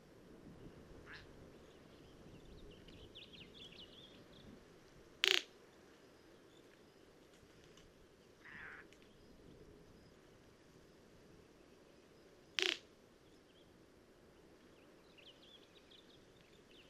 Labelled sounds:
Greater Roadrunner (Geococcyx californianus)
- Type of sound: bill rattle